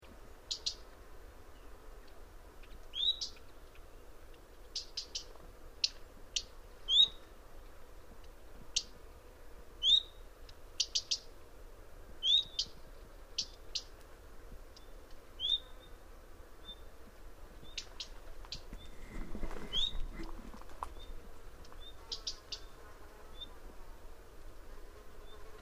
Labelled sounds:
Common Redstart (Phoenicurus phoenicurus)
- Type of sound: alarm call, call
- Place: Collet blanc, Ulldemolins, Priorat, Catalunya, Spain
- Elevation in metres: 750
- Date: 2015-08-14 09:14
- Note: Migrant